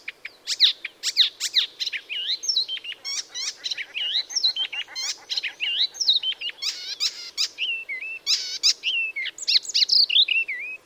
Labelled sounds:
Icterine Warbler (Hippolais icterina)
- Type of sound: song